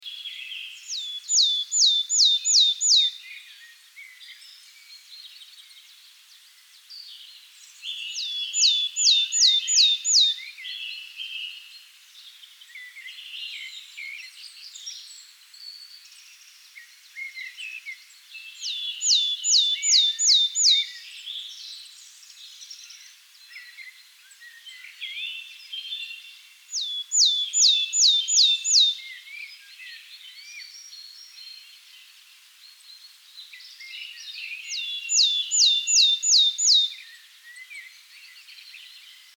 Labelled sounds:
Willow Tit (Poecile montanus)
- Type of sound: song
- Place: Dwingelderveld, Drenthe, Netherlands
- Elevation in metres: 5
- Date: 2009-04-03